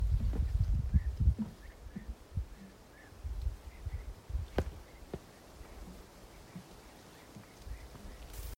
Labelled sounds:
European Bee-eater (Merops apiaster)
- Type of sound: flight call
- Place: Korsholm, Valsörarna Bird Observatory, Finland
- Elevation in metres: 0
- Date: 2022-10-15 11:00
- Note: Probably European bee-eater (Merops apiaster), but needs verification. Edit: Was verified in the discussion forum